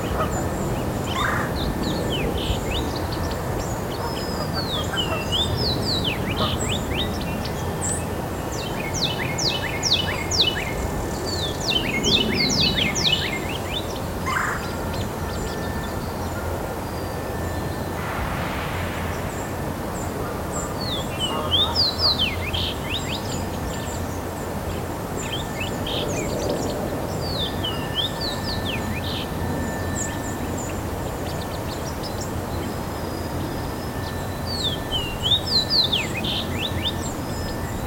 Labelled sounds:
Red Fox Sparrow (Passerella iliaca)
- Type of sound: call